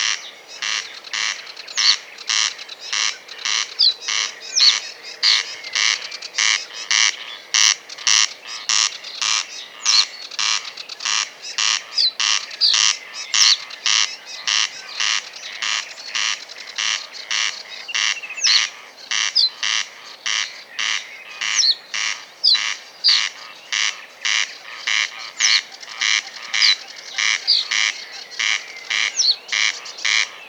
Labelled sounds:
Corn Crake (Crex crex)
- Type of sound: song